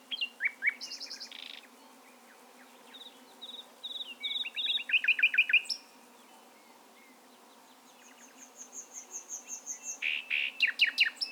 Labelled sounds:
Common Nightingale (Luscinia megarhynchos)
- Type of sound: song